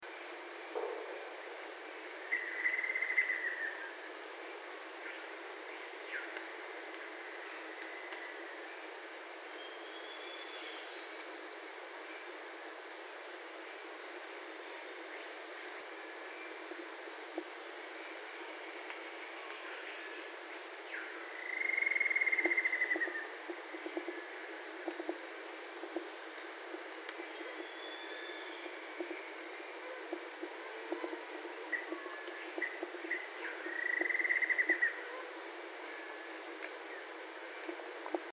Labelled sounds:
Aripuana Antwren (Herpsilochmus stotzi)
- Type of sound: song
- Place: Machadinho d'Oeste, Rondônia, Brazil
- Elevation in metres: 120
- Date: 2014-01-26 10:30